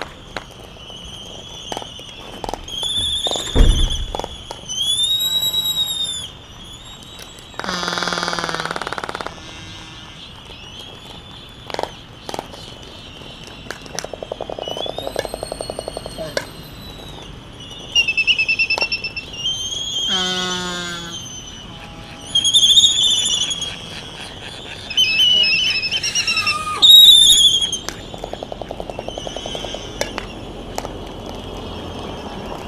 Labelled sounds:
Laysan Albatross (Phoebastria immutabilis)